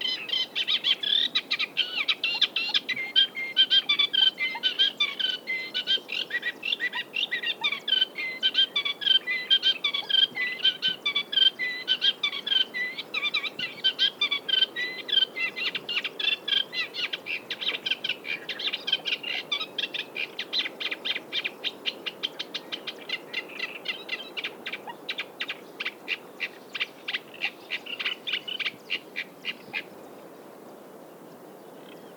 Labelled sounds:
Eurasian Reed Warbler (Acrocephalus scirpaceus)
- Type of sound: song